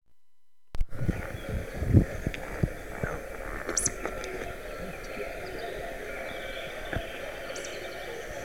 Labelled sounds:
Eurasian Woodcock (Scolopax rusticola)
- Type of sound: song
- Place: Eriz, Thun District, Canton of Bern, Switzerland
- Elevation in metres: 1300